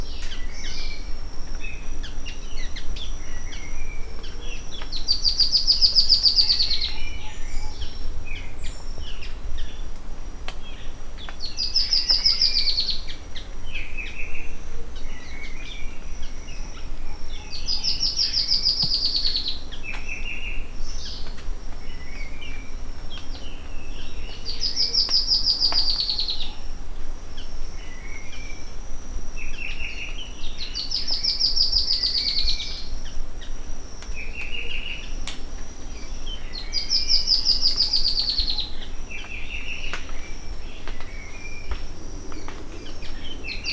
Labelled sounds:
Dot-winged Antwren (Microrhopias quixensis)
- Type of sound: song
- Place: Pooks Hill Lodge (near Springfield), Cayo District, Belize
- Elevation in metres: 90
- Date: 2023-04-21 07:26